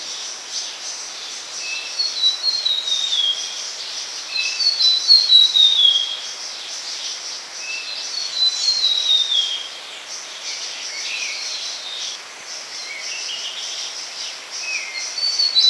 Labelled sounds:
Brown Fulvetta (Alcippe brunneicauda)
- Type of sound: call, song
- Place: Langanan Waterfall Trail, Poring Hot Springs, Ranau, Sabah, Malaysia
- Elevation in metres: 900
- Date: 1982-11-24 10:10
- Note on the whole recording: Small flock in forest at Kepungit Falls, high above the hotsprings